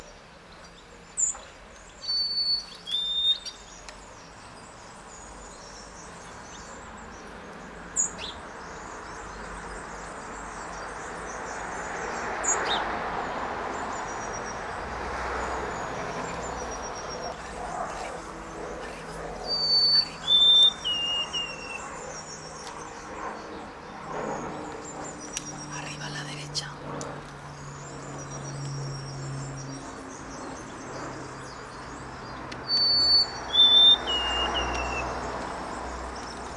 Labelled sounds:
White-throated Sparrow (Zonotrichia albicollis)
- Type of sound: call, song
- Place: Vallès Occidental (near Sant Cugat del Vallès), Barcelona, Catalunya, Spain
- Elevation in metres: 140
- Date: 2024-03-16 10:30